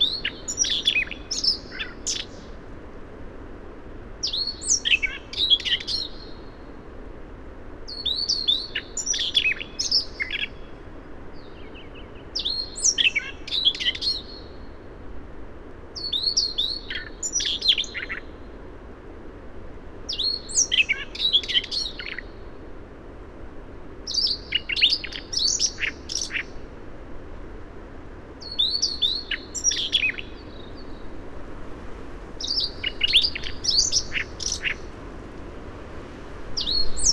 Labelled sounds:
Siberian Rubythroat (Calliope calliope)
- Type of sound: song